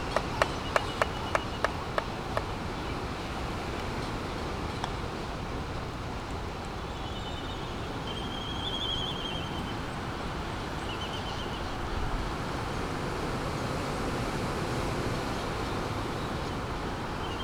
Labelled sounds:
Laysan Albatross (Phoebastria immutabilis)
- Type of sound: display